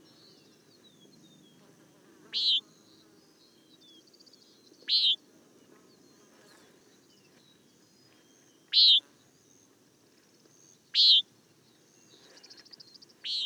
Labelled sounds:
Common Nighthawk (Chordeiles minor)
- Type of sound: call